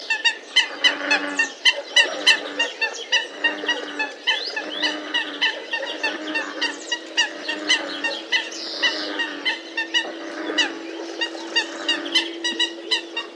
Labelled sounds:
Eurasian Coot (Fulica atra)
- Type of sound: alarm call, call
- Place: Limni Agias, Chania, Crete, Greece
- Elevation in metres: 40
- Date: 2013-05-04 04:30
- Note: Telinga Pro-X